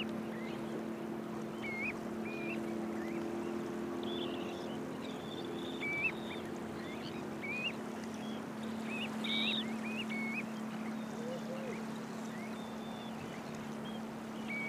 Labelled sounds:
Common Ringed Plover (Charadrius hiaticula)